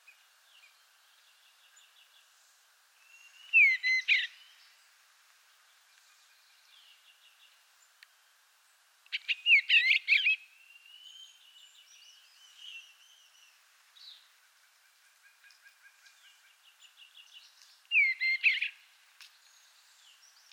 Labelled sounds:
Eastern Bluebird (Sialia sialis)
- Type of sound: song